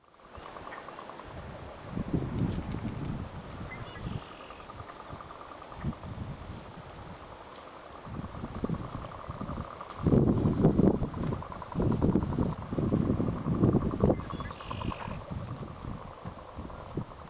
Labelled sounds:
Least Bittern (Ixobrychus exilis)
- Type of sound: song
- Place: Peterborough, Peterborough County, Ontario, Canada
- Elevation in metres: 220
- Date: 2015-04-26 18:00
- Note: Trying to identify low(and barely audible) coo-coo-coo-coo sound on this recording. Heard at 1 sec and 14 sec (maybe also at 8 sec...seems to show up on sonogram but it is not audible to me). I was trying to record an American Bittern that was singing and noticed this sound that was also coming from the marsh. I am guessing this is an alternate call of American Bittern but it does bring to mind Least Bittern. Habitat is an extensive marsh where American Bittern has just arrived from the south. Not much else to be heard in recording other than a couple of types of frogs and Red-winged Blackbird. Haven't altered/filtered recording...not sure if it helps or hurts to filter the recording